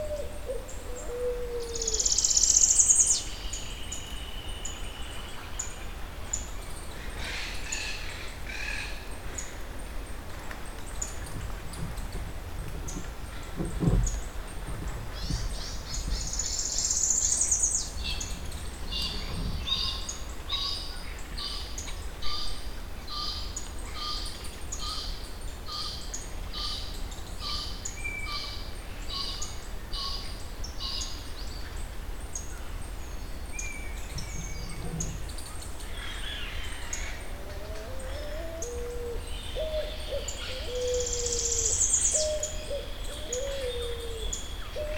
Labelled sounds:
Tropical Parula (Setophaga pitiayumi)
- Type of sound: song
- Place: Soldini, Rosario, Santa Fe, Argentina
- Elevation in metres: 40
- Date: 2022-07-23 10:00